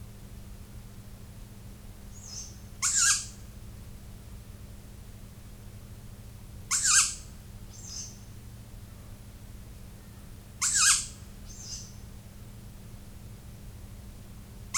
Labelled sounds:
Tawny Owl (Strix aluco)
- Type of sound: begging call